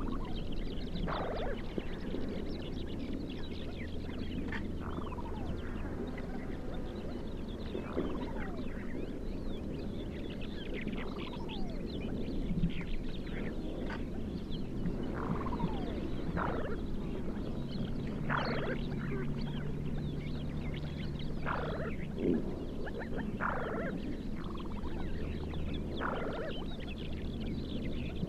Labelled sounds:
Black-bellied Sandgrouse (Pterocles orientalis)
- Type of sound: call